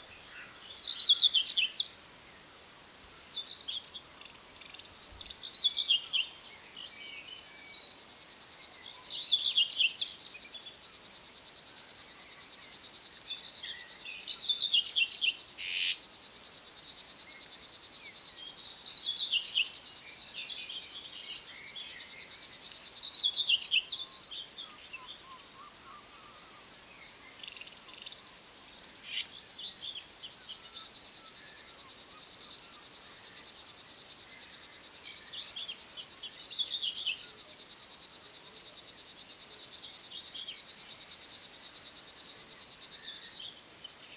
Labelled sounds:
River Warbler (Locustella fluviatilis)
- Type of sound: song